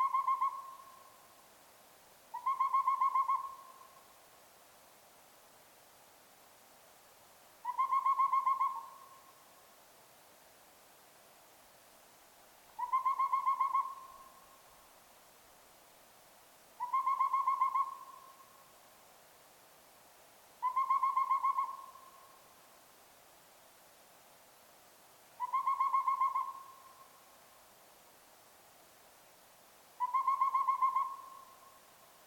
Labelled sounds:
Boreal Owl (Aegolius funereus)
- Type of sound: song